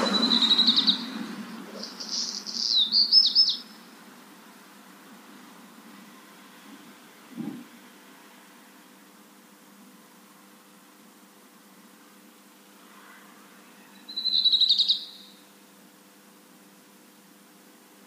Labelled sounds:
Black Redstart (Phoenicurus ochruros)
- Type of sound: song